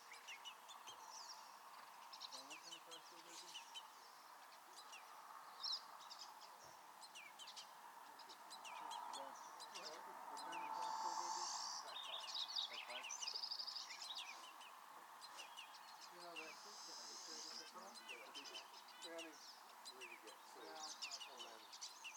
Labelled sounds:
Red Crossbill (Loxia curvirostra)
- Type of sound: call
- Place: Rabbit Ears Pass, Routt County, Colorado, United States
- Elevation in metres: 2800
- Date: 2017-06-02 07:30
- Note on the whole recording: Recording high-pass filtered. Calls from a small flock that included adults and juvs eating gravel on a dirt road (Forest Road 302) near alpine forest and meadow